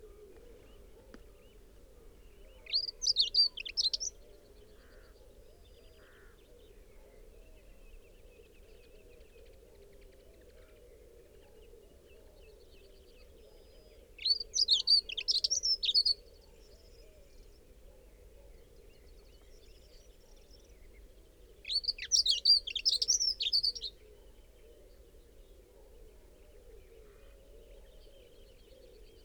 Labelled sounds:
Dunnock (Prunella modularis)
- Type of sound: song
- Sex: male
- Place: Ryedale District (near Helperthorpe), North Yorkshire, England, United Kingdom
- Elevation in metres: 80
- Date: 2014-04-19 06:31
- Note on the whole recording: Dunnock song ... not filtered ... parabolic